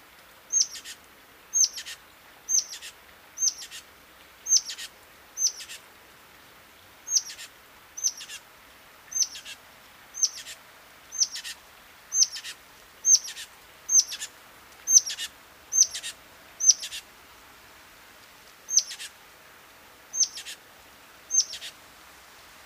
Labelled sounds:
Oak Titmouse (Baeolophus inornatus)
- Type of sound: call